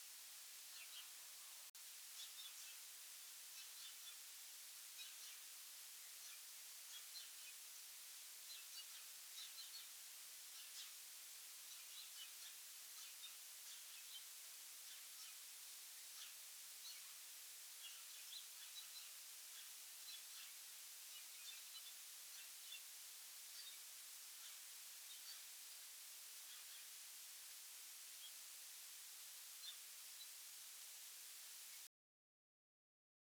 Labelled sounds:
Eurasian Tree Sparrow (Passer montanus)